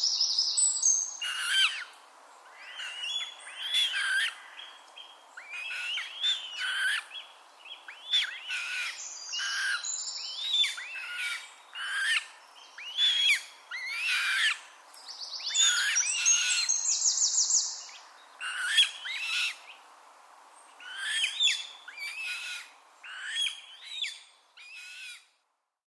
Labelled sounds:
Eurasian Coot (Fulica atra)
- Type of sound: begging call